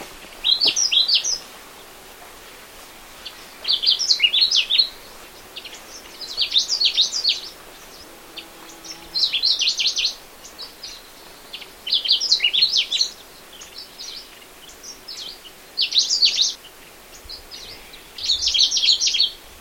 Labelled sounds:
Martens's Warbler (Phylloscopus omeiensis)
- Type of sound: song
- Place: Foping Nature Reserve, Qinling Mountains, Shaanxi, China
- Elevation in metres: 1600
- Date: 2015-05-26 09:30